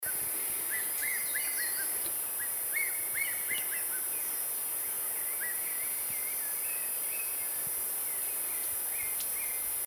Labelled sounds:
Ornate Hawk-Eagle (Spizaetus ornatus)
- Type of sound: song
- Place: Misiones, Arroyo Grande, Bernardo de Irigoyen, Argentina
- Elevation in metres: 450
- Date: 2012-10-16
- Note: en vuelo, no observada